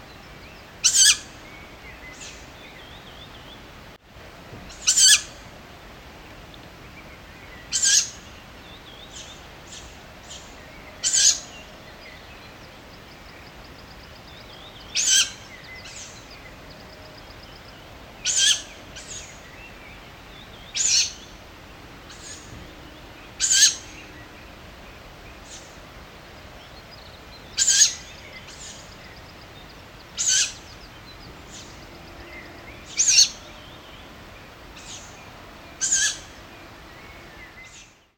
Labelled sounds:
Tawny Owl (Strix aluco)
- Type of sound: begging call
- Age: juvenile
- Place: Maj, Sundsvall, Västernorrlands län, Sweden
- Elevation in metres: 30
- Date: 2021-06-27 01:40